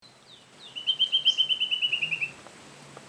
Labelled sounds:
Rufous-backed Antvireo (Dysithamnus xanthopterus)
- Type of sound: call
- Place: RPPN Prima Luna, Nova Trento, Santa Catarina, Brazil
- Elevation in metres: 910
- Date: 2012-08-25 9:50
- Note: Cited in: KOHLER, G. ; CHAVES, C. C. 2013 . Southernmost record for Rufous-backed Antvireo Dysithamnus xanthopterus, in Santa Catarina, Brazil. Cotinga 35: 131-132